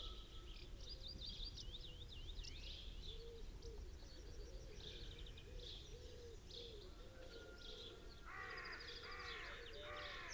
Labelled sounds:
Common House Martin (Delichon urbicum)
- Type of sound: flight call